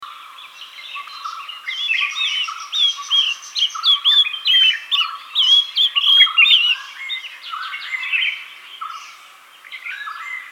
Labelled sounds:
Nilgiri Flycatcher (Eumyias albicaudatus)
- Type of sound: song
- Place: Doddabatta area, Ooty, Nilgiris, Tamil Nadu, India
- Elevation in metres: 2600
- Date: 2016-02-07 07:20